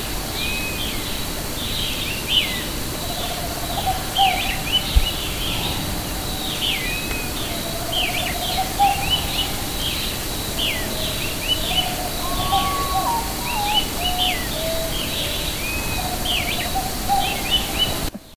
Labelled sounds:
Tropical Screech Owl (Megascops choliba)
- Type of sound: song